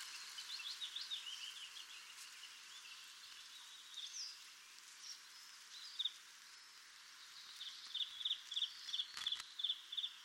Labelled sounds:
Bluethroat (Luscinia svecica)
- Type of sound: song